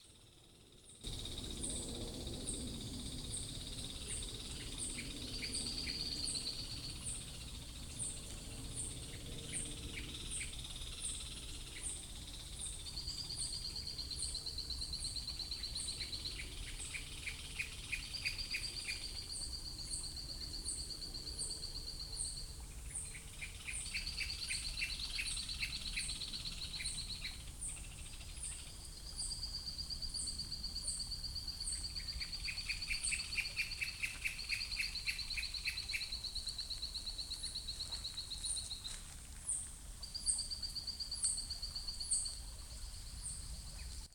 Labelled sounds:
White-collared Foliage-gleaner (Anabazenops fuscus)
- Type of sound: song
- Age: adult
- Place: Parque Estadual Itaberaba - Guarulhos, SP, Brazil
- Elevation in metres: 1200
- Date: 2020-01-27 08:37